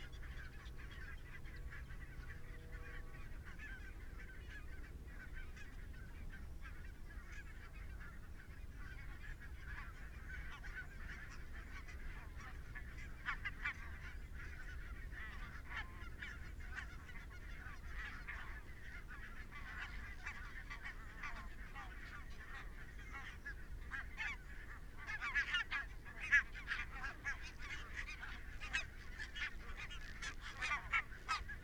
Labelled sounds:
Barnacle Goose (Branta leucopsis)